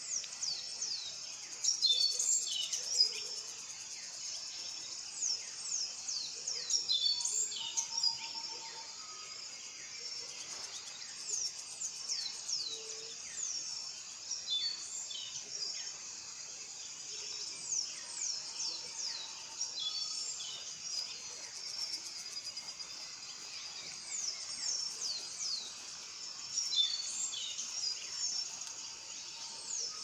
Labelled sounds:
Orange-billed Nightingale-Thrush (Catharus aurantiirostris)
- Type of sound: song